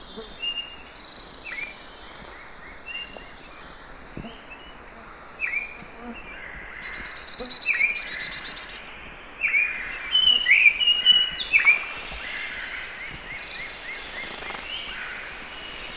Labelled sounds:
Northern Parula (Setophaga americana)
- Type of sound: song
- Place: Sequoyah NWR, OK, United States
- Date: 1998-04-10 07:00
- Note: ID certainty 100%. (Archiv. tape 72 side B track 10 seq. A)